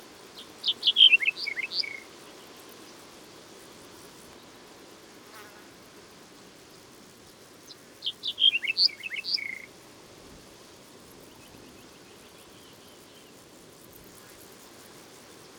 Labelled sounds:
Black-headed Bunting (Emberiza melanocephala)
- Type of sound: song
- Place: Lesvos, Northern Aegean, Egeo, Greece
- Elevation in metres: 360
- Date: 2016-05-26 10:00